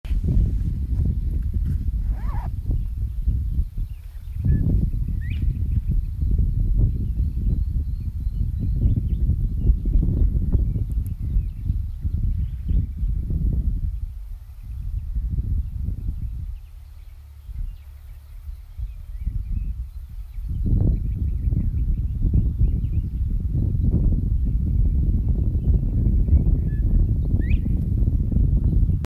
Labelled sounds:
Northern Bobwhite (Colinus virginianus)
- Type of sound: call, song
- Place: Pršurići, Općina Višnjan, Istarska županija, Croatia
- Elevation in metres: 150
- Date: 2017-06-08 13:00
- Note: In freestanding tree near open Woodland. Heard a feaw times in this area